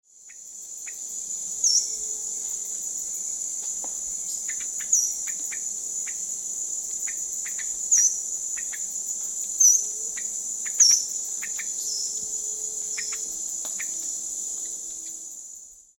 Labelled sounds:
White-whiskered Hermit (Phaethornis yaruqui)
- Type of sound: call
- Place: Esmeraldas: Awacachi Biological Corridor, Río Tululví area, Ecuador
- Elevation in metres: 320